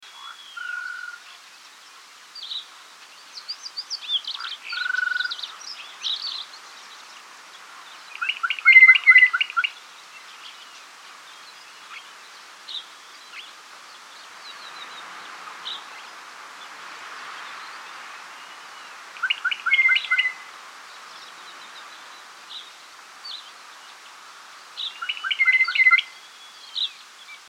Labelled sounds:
Bokmakierie (Telophorus zeylonus)
- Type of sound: song
- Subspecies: zeylonus
- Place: Aloe Canyons area, Swellendam Local Municipality, Overberg District Municipality, Western Cape, South Africa
- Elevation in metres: 90
- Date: 2019-11-18 07:18